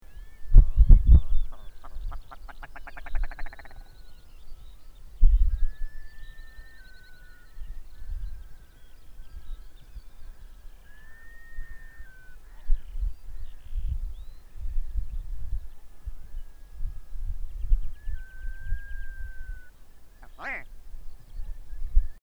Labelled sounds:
Willow Ptarmigan (Lagopus lagopus)
- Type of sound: call
- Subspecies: scotica
- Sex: male
- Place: Setter, Shetland Islands, Scotland, United Kingdom
- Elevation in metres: 60
- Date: 2022-04-29 08:00
- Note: Calls followed by single call from male on hillside